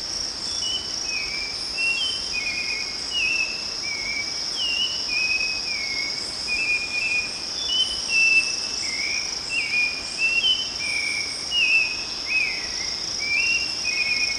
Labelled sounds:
Dagua Thrush (Turdus daguae)
- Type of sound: song